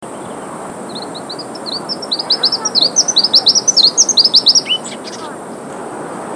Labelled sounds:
Victorin's Warbler (Cryptillas victorini)
- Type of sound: song
- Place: Harold Porter Botanical Gardens, Betty's Bay, South Africa
- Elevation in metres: 30
- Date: 2013-01-27 10:00